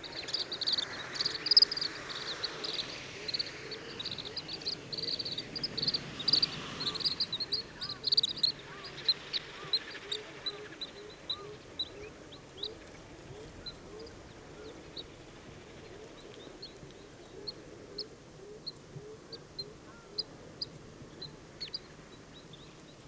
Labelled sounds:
Little Stint (Calidris minuta)
- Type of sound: flight call